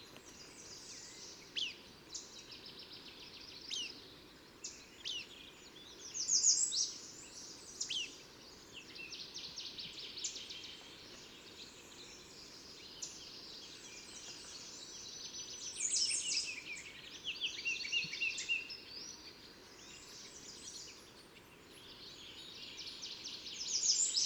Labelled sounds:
American Redstart (Setophaga ruticilla)
- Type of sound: song